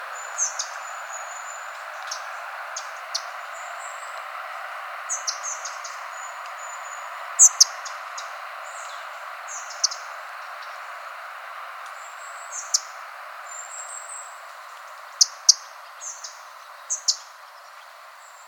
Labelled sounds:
Spotted Flycatcher (Muscicapa striata)
- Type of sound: call
- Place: Arrondissement de Poitiers (near Saint-Georges-lès-Baillargeaux), Vienne, Nouvelle-Aquitaine, France
- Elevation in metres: 120
- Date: 2014-08-29 11:00
- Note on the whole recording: Maybe Juveniles and adults